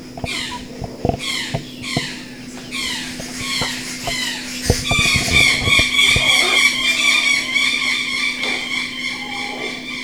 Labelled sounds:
Brown Jay (Psilorhinus morio)
- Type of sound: alarm call, A flok of Campylorhynchus zonatus also recorded
- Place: Chinameca, Chinameca, Veracruz, Veracruz, Mexico
- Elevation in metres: 40
- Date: 2023-10-22 06:24